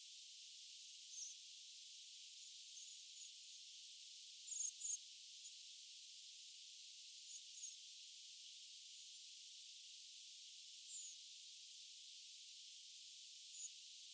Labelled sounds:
Common Blackbird (Turdus merula)
- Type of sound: flight call, nocturnal flight call
- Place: Tombeek Kerkstraat (near Overijse), Vlaams-Brabant, Vlaanderen, Belgium
- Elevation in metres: 50
- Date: 2020-10-14 04:30